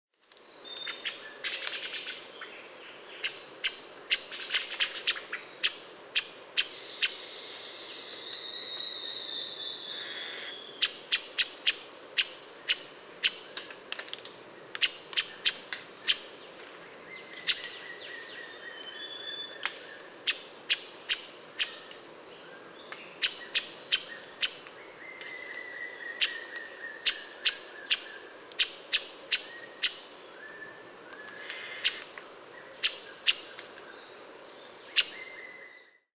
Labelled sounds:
Eyebrowed Thrush (Turdus obscurus)
- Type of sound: call
- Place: Mount Kinabalu lower slopes, Bukit Ular trail, Sabah, Borneo, Malaysia
- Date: 2017-02-05 11:00